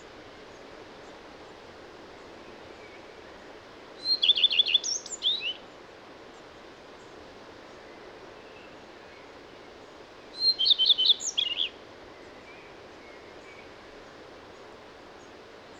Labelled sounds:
Common Redstart (Phoenicurus phoenicurus)
- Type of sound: song